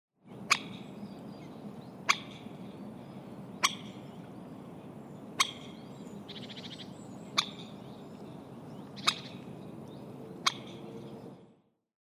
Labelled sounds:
Common Moorhen (Gallinula chloropus)
- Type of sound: alarm call
- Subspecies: chloropus
- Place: Powiat bełchatowski, województwo łódzkie, Poland
- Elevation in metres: 200
- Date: 2020-08-20 18:00